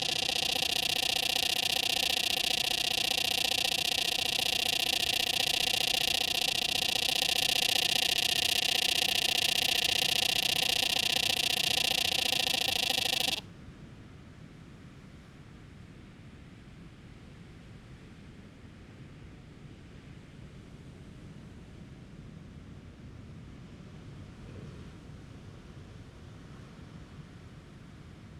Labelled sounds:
Grey Petrel (Procellaria cinerea)
- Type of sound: song